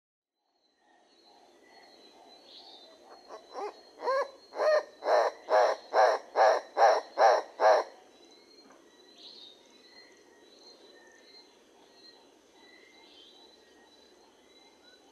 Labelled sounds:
Livingstone's Turaco (Tauraco livingstonii)
- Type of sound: song
- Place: St Lucia area, Kwazulu-Natal, South Africa
- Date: 2014-11-01 17:00